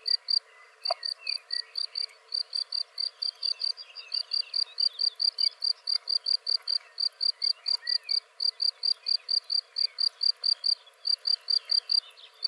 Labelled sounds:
Field Cricket (Gryllus campestris)
- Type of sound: song